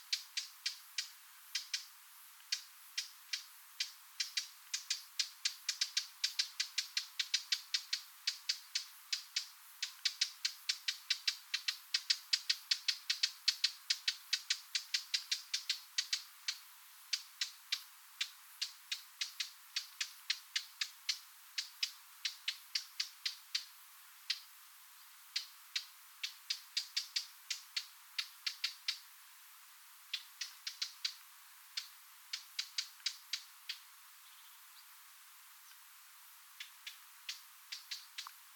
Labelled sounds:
Eurasian Blackcap (Sylvia atricapilla)
- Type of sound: alarm call